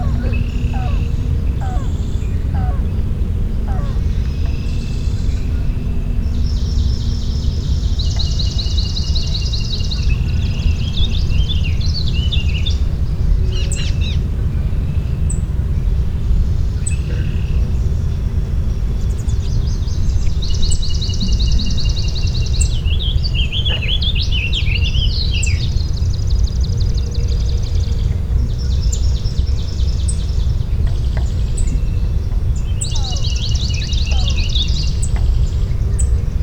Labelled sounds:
Yellow-billed Cuckoo (Coccyzus americanus)